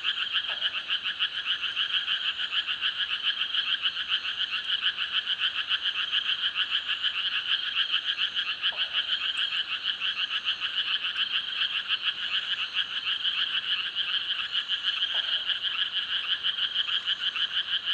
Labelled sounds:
Broad-palmed Frog (Litoria latopalmata)
- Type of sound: advertisement call